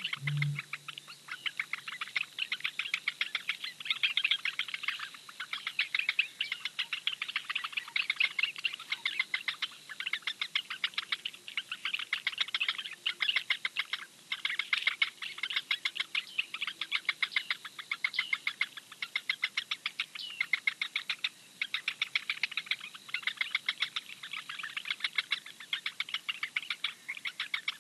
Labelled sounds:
Eurasian Bittern (Botaurus stellaris)